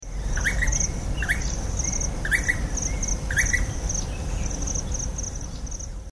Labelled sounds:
Jacobin Cuckoo (Clamator jacobinus)
- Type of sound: call
- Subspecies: pica
- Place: Forêt de Bängr-Weoogo, Ouagadougou, Burkina Faso
- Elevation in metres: 290
- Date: 2011-05-14 08:15